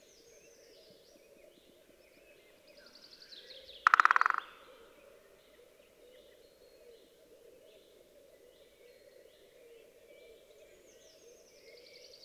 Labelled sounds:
Great Spotted Woodpecker (Dendrocopos major)
- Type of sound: drumming